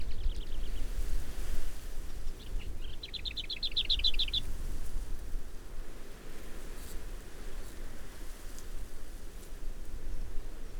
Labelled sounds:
Lesser Whitethroat (Curruca curruca)
- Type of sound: song
- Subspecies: curruca
- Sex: male
- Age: adult
- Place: Ryedale District, (near West Lutton), North Yorkshire, England, United Kingdom
- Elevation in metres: 100
- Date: 2020-05-24 06:56
- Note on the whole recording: Lesser whitethroat song ... dpa 4060s in parabolic to MixPre3 ... not edited ... background noise ... water irrigating system chuffing along in background